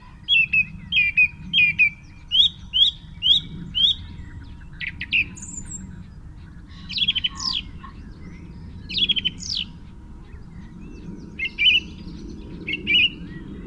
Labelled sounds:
Song Thrush (Turdus philomelos)
- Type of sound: song